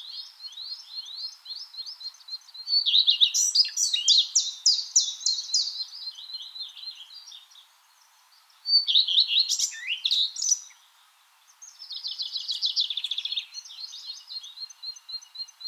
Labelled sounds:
Common Redstart (Phoenicurus phoenicurus)